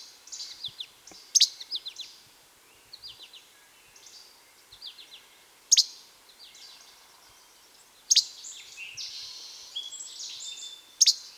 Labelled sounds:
Least Flycatcher (Empidonax minimus)